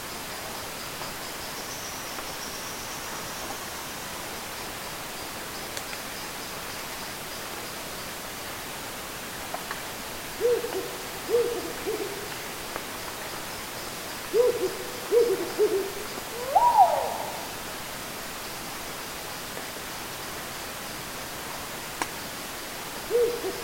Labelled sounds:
African Wood Owl (Strix woodfordii)
- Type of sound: call